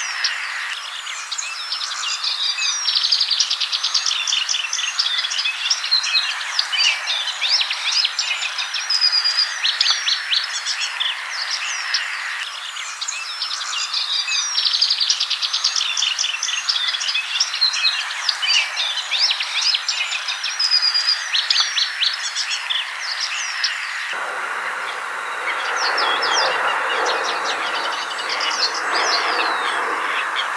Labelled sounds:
Moustached Warbler (Acrocephalus melanopogon)